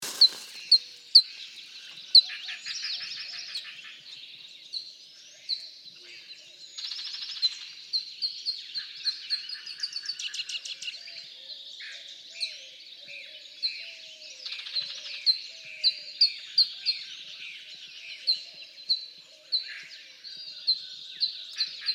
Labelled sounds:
Abert's Towhee (Melozone aberti)
- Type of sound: call, song
- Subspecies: aberti
- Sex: male
- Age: adult
- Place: Las Cienegas National Conservation Area (Empire Gulch), Pima County, Arizona, United States
- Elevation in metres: 1400
- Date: 2020-05-14 05:06
- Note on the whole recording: singing from low in shrubbery and moving a little, going a moderate distance at the end; good songs but very loud other birds; interval shortened at 0:58 by 11 seconds to remove partial annotation